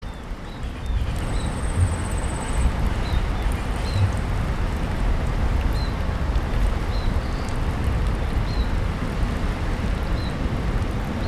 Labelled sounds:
Blackpoll Warbler (Setophaga striata)
- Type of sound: song
- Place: Santiago De Los Caballeros, Santiago, Dominican Republic
- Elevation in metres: 150
- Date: 2015-01-19 08:30